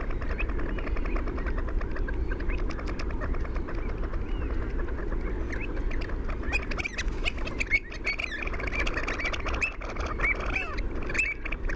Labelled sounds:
Pied Avocet (Recurvirostra avosetta)
- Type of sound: call